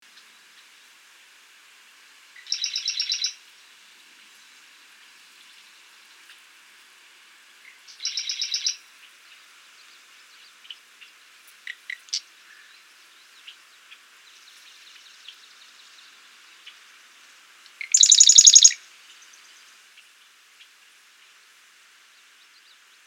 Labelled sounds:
Marsh Wren (Cistothorus palustris)
- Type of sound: song
- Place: Murphy-Hanrehan Park Reserve, Dakota, Minnesota, United States
- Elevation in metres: 300
- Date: 2013-07-27 07:27